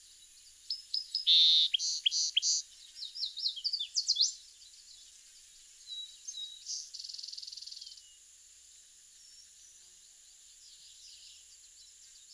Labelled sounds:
Song Sparrow (Melospiza melodia)
- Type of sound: song
- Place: Topolobampo, Ahome, Sinaloa, Mexico
- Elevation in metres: 0
- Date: 2019-07-07 10:30